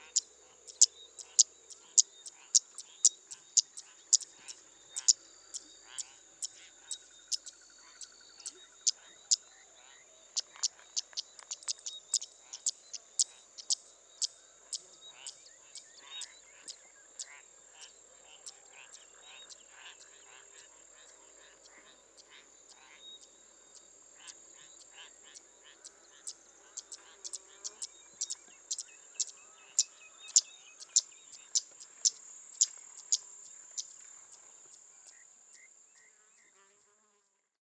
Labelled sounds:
Madagascar Cisticola (Cisticola cherina)
- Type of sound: song